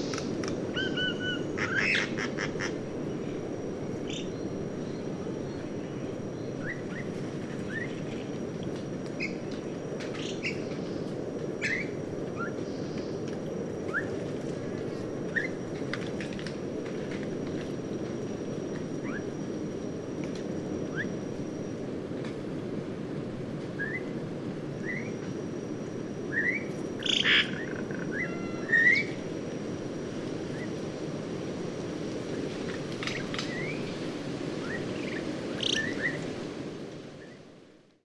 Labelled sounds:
Common Myna (Acridotheres tristis)